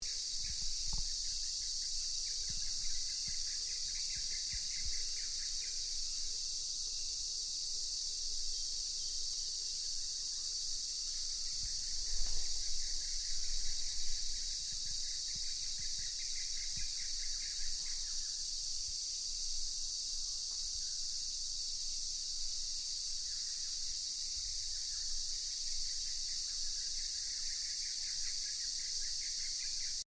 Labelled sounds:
Yellow-whiskered Greenbul (Eurillas latirostris)
- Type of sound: song
- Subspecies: latirostris
- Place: Swamp Camp, PN de los Altos de Nsork, Wele-Nzas, Equatorial Guinea
- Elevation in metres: 550
- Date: 2014-12-15 10:00
- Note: Singing in mature primary forest adjacent to palm swamp